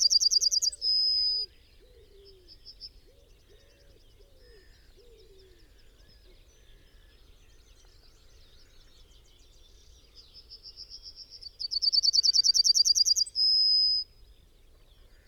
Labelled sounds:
Yellowhammer (Emberiza citrinella)
- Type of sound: song